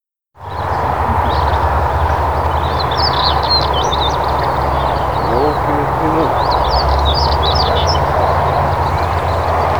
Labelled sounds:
African Stonechat (Saxicola torquatus)
- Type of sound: song
- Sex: male
- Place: Wintervogel Road, Malmesbury Area, South Africa
- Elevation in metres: 90
- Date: 2019-06-27 08:30
- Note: Amplified electronically Male singing from telephone wire above farmland